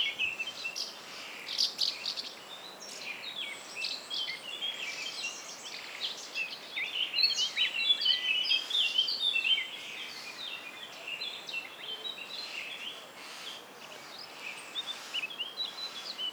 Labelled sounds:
Eurasian Blackcap (Sylvia atricapilla)
- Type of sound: song